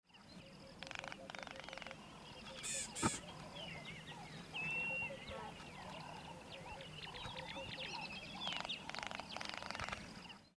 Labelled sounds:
Flappet Lark (Mirafra rufocinnamomea)
- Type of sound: mechanical
- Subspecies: kawirondensis
- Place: Gembe Hills, Kenya
- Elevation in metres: 1400
- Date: 2017-11-28 09:00